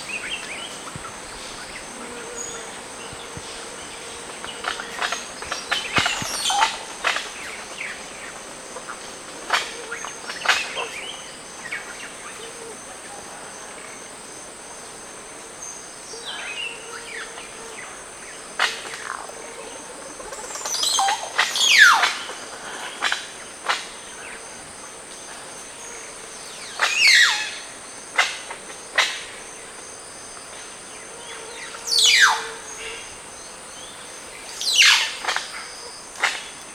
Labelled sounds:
Casqued Oropendola (Cacicus oseryi)